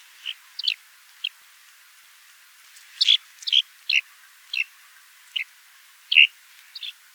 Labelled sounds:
Alpine Accentor (Prunella collaris)
- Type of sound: call
- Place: Isola del Giglio, Castello, Grosseto, Italy
- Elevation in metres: 250
- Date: 2010-01-24 14:00